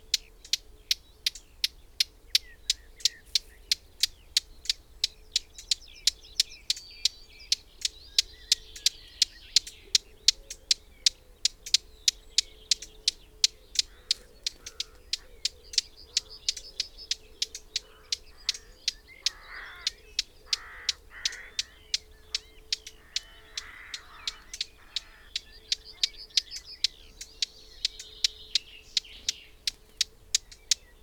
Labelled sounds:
Lesser Whitethroat (Curruca curruca)
- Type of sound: call